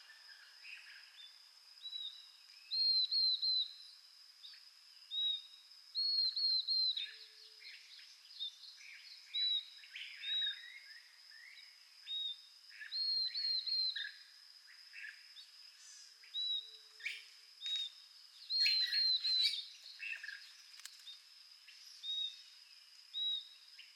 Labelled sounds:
Northern Beardless Tyrannulet (Camptostoma imberbe)
- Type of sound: dawn song